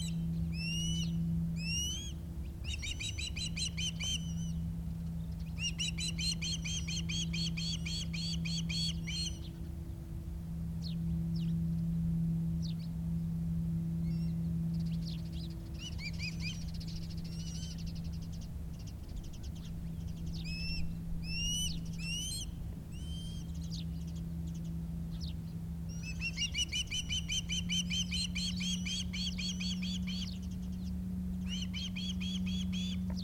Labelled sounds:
Western Osprey (Pandion haliaetus)